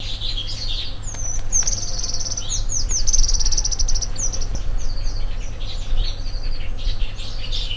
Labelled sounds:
Madagascar Mannikin (Lepidopygia nana)
- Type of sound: song
- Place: Antsiranana, Diana, Antsiranana Province, Madagascar
- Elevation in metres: 70
- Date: 2020-11-25 05:25